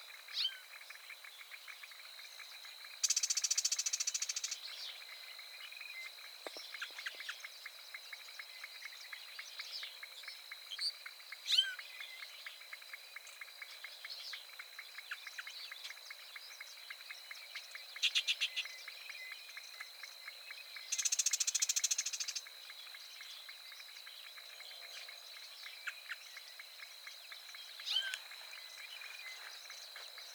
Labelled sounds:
Yellow-breasted Chat (Icteria virens)
- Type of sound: song
- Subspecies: auricollis
- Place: Privanzas Los Mochis Ahome, Sinaloa, Mexico
- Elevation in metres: 10
- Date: 2020-06-21 07:00